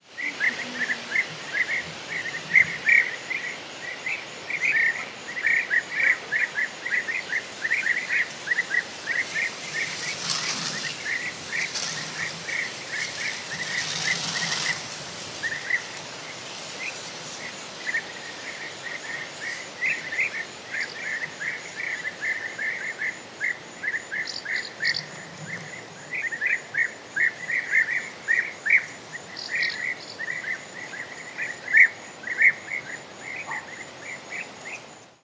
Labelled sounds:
European Bee-eater (Merops apiaster)
- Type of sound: flight call
- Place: observatorio del acebrón, el rocío, huelva, andalucía, Spain
- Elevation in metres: 10
- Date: 2022-07-02 16:09